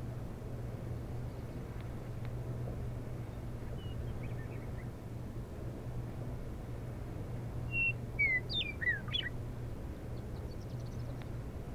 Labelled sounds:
Western Meadowlark (Sturnella neglecta)
- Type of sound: song